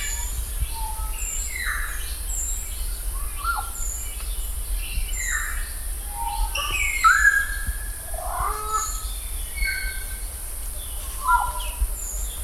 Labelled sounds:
Long-tailed Myna (Mino kreffti)
- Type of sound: song
- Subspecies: kreffti
- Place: between Tukuri and Sisivi, Autonomous Region of Bougainville, Papua New Guinea
- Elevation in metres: 765
- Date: 2022-11-08 12:51